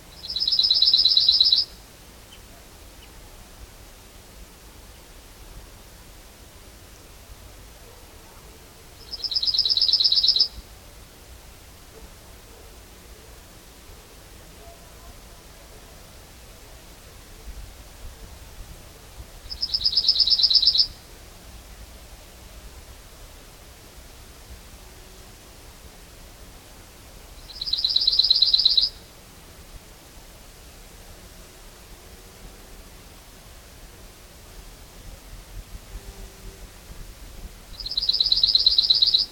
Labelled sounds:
Cirl Bunting (Emberiza cirlus)
- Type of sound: song